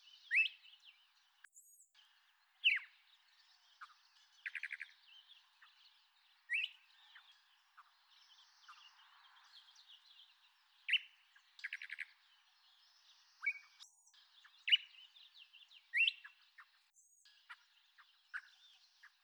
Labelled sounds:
Blue Mockingbird (Melanotis caerulescens)
- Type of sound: song
- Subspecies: caerulescens
- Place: Oaxaca, San Augustin Etla, terreno de Golf, Mexico
- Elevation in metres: 1700
- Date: 2020-06-08 10:00